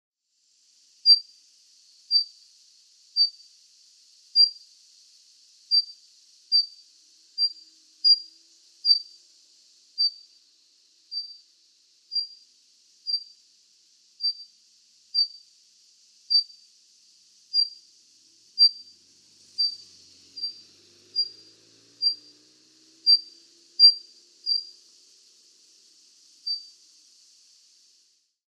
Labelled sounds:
Slaty-backed Forktail (Enicurus schistaceus)
- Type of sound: call
- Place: Old road area. Fraser's Hill (Bukit Fraser), Pahang, Malaysia
- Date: 2014-05-26 18:00